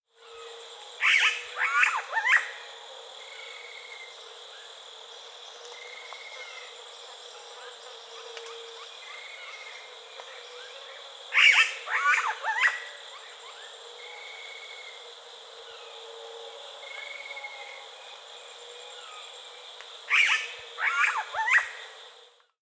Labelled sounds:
Yellow-rumped Cacique (Cacicus cela)
- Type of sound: call
- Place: Quebrada Upaquihua, San Martín, Peru
- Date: 2008-01-02 09:30
- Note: ID certainty 100%. (Archiv. tape 525 side A track 47 seq. A)